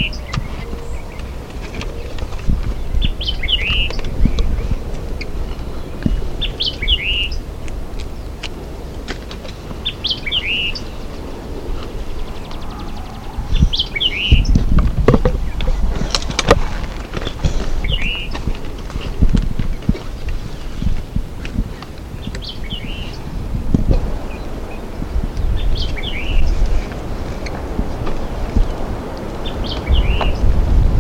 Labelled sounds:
White-eyed Vireo (Vireo griseus)
- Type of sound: song